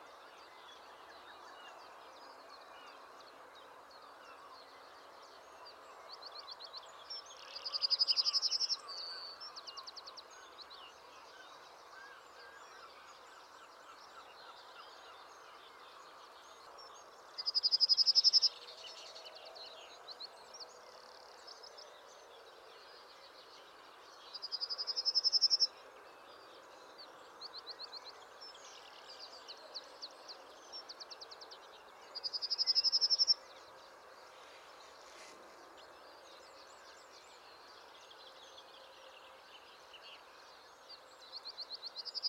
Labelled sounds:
Yellowhammer (Emberiza citrinella)